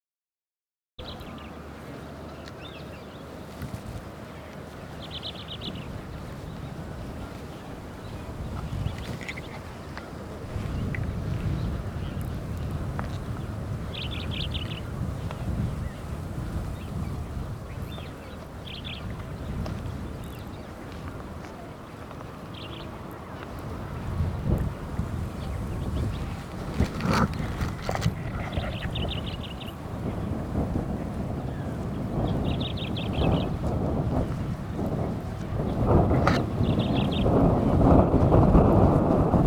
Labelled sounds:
Sahel Bush Sparrow (Gymnoris dentata)
- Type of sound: song
- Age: adult
- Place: University of Maiduguri, Campus, Nigeria
- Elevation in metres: 320
- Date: 2022-02-19 10:30